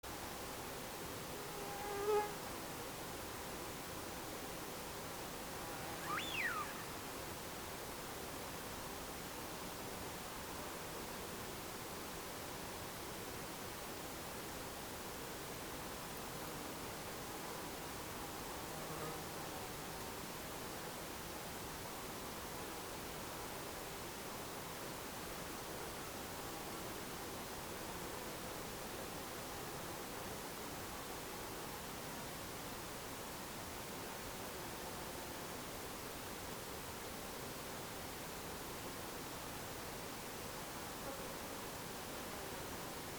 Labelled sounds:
Eurasian Wigeon (Mareca penelope)
- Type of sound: song
- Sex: male
- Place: Momskiy Natsional'nyy Ulus, Sakha Republic, Russian Federation
- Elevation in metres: 500
- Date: 2021-06-12 16:00